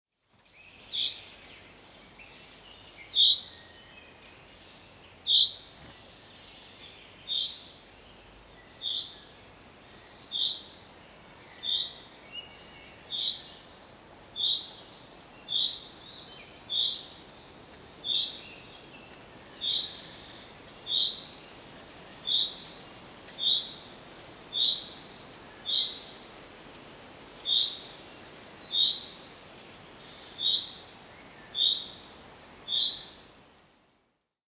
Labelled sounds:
Common Chaffinch (Fringilla coelebs)
- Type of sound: rain call
- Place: Kvasovo, Berehivs'kyi district, Zakarpattia Oblast, Ukraine
- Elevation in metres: 130
- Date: 2023-04-27 14:40